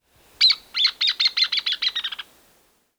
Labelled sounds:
Crag Chilia (Ochetorhynchus melanurus)
- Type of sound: call
- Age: adult
- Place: Rio del Valle (1900 msnm), Chile
- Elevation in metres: 1900
- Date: 2023-07-26 16:30
- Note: ZOOM0005_Tr1 - Chiricoca 1.WAV